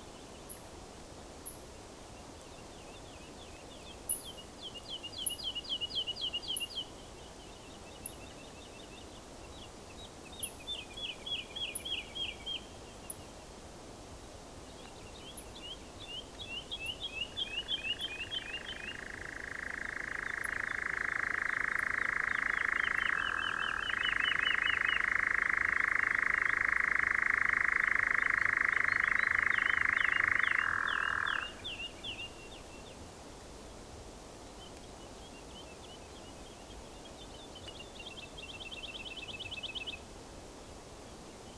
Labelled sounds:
European Nightjar (Caprimulgus europaeus)
- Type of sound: song